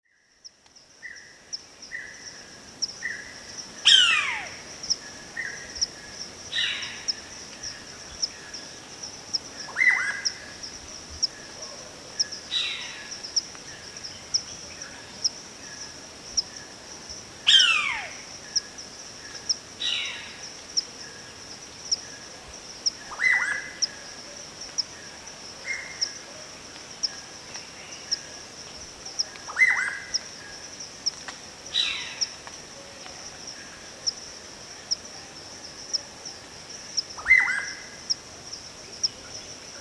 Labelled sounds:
Bar-bellied Pitta (Hydrornis elliotii)
- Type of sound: song
- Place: Cat Tien National Park, Cochinchina, Vietnam
- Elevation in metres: 370